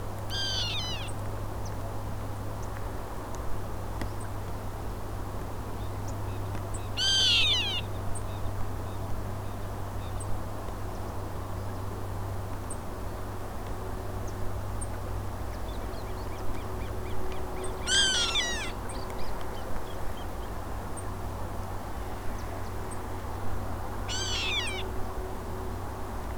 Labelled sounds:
Chimango Caracara (Milvago chimango)
- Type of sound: flight call
- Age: adult
- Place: Arroyo Ludueña, Funes, Santa Fe, Argentina
- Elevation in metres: 20
- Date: 2023-07-27 17:45
- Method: in the hand
- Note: Flying two birds